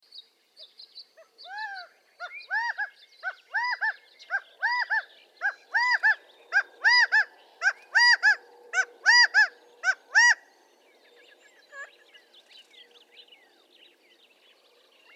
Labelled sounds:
Gambel's Quail (Callipepla gambelii)
- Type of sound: call, song
- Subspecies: fulvipectus
- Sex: male, uncertain
- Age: adult, uncertain
- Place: San Bernardino National Wildlife Refuge, Cochise County, Arizona, United States
- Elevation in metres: 1100
- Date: 2020-07-03 05:42
- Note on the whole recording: 'song' from the top of a brush pile, then some calls from it and another bird; interval shortened at 2:00; subspecies on the nominate side of fulvipectus